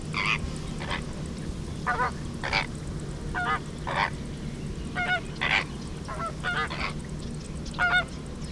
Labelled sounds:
Greater Flamingo (Phoenicopterus roseus)
- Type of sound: call
- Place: Lesvos, Northern Aegean, Egeo, Greece
- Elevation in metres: 10
- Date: 2016-06-04 12:00